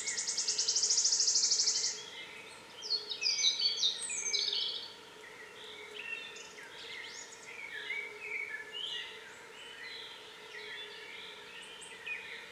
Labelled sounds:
Wood Warbler (Phylloscopus sibilatrix)
- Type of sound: song